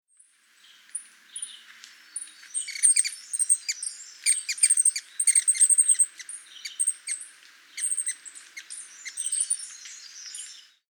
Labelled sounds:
Fiery-throated Hummingbird (Panterpe insignis)
- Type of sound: call
- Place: Mirador de Quetzales, km70 Cerro de la Muerte, San José, Costa Rica
- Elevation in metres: 2750
- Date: 2010-03-17 17:30